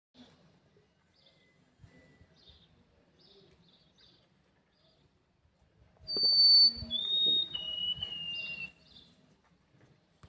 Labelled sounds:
White-throated Sparrow (Zonotrichia albicollis)
- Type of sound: song
- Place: Arrondissement de Saint-Claude (near Les Bouchoux), Jura, Bourgogne-Franche-Comté, France
- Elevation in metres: 950
- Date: 2022-06-12 11:00